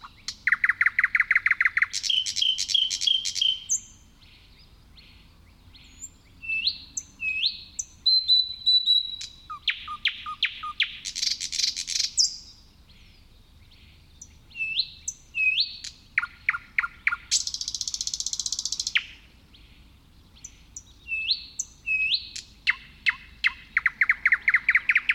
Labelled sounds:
Thrush Nightingale (Luscinia luscinia)
- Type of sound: song